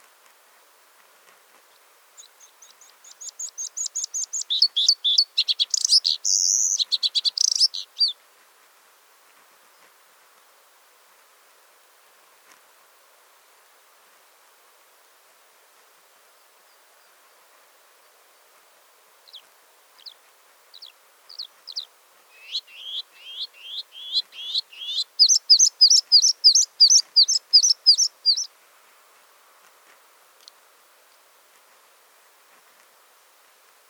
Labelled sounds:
Bluethroat (Luscinia svecica)